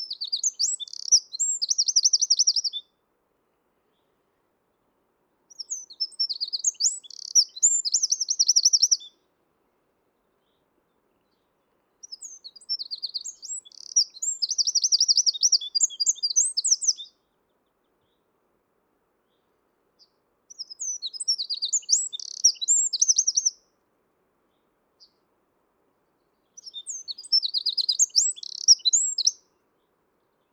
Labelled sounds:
Eurasian Wren (Troglodytes troglodytes)
- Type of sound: song